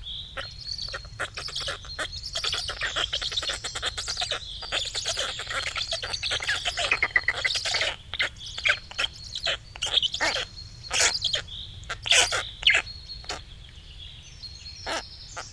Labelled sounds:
Black Stork (Ciconia nigra)